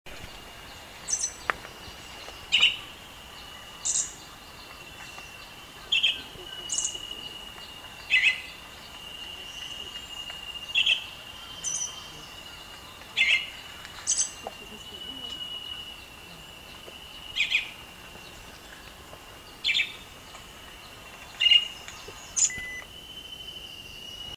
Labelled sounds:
Black-hooded Thrush (Turdus olivater)
- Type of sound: song
- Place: El Dorado Lodge, Santa Marta, Magdalena, Colombia
- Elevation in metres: 1900
- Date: 2013-06-13 06:00